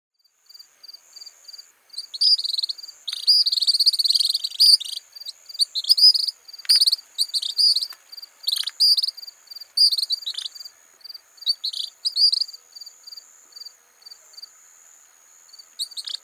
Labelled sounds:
Grey Kingbird (Tyrannus dominicensis)
- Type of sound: call
- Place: Flamingo Campground, Everglades National Park, Florida, United States
- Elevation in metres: 0
- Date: 2014-07-04 09:20
- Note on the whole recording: in campground with scattered trees, by the shore of Florida Bay heavily filtered to remove boat engine from very nearby boat and the voices of the boat occupants (that found it entertaining to harass me while I was recording, which is typical behavior around this part of Florida) were edited out unfortunately the distraction caused me to mostly forget the circumstances of this recording, though I think it was hidden in a small tree